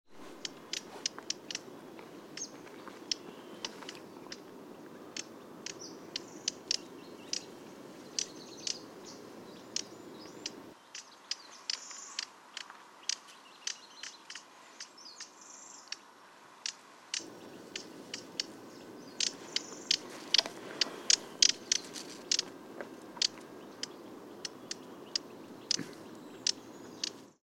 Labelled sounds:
Hume's Bush Warbler (Horornis brunnescens)
- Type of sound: call
- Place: Lower Mandala road, Arrunachal Pradesh, India
- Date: 2018-04-05 17:00